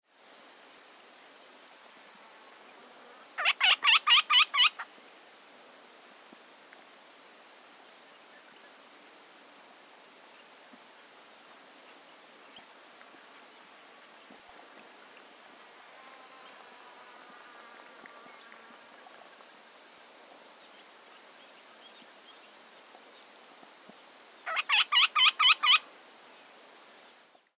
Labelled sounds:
Red-throated Wryneck (Jynx ruficollis)
- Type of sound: call, song
- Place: Kalwelwa (plains), Northwestern Province, Zambia
- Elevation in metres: 1400
- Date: 2021-12-11 17:00